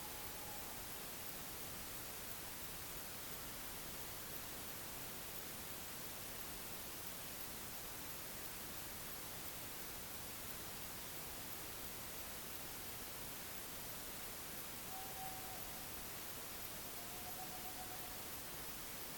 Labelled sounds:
Boreal Owl (Aegolius funereus)